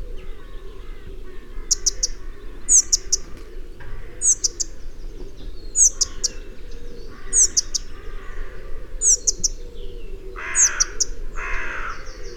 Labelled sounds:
Spotted Flycatcher (Muscicapa striata)
- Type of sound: call